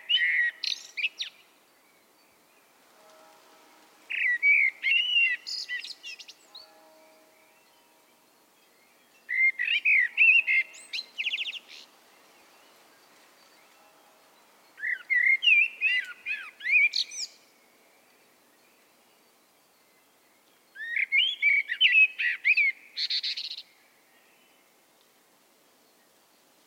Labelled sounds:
Common Blackbird (Turdus merula)
- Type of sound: song